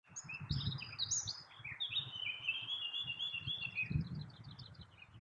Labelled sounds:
Eurasian Blackcap (Sylvia atricapilla)
- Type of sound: song
- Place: Avers, Hinterrhein, Graubünden, Switzerland
- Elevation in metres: 1800
- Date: 2017-06-20 17:30